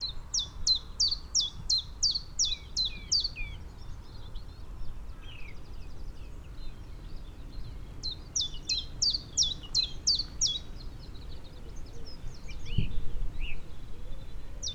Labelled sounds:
Common Chiffchaff (Phylloscopus collybita)
- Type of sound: song
- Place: Ryedale District (near West Lutton), North Yorkshire, England, United Kingdom
- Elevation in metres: 80
- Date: 2023-04-09 08:06